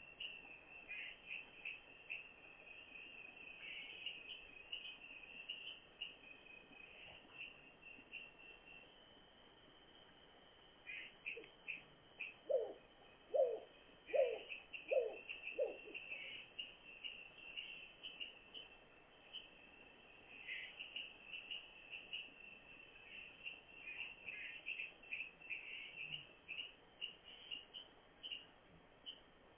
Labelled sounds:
Mottled Owl (Strix virgata)
- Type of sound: song